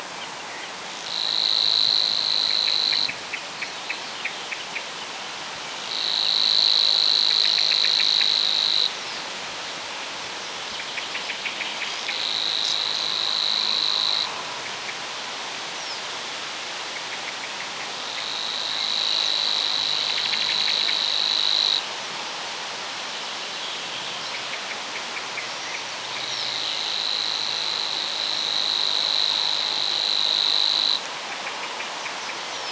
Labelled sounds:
Savi's Warbler (Locustella luscinioides)
- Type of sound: song
- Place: Enköping, Enköping Municipality, Uppsala län, Sweden
- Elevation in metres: 10
- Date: 2021-06-19 20:30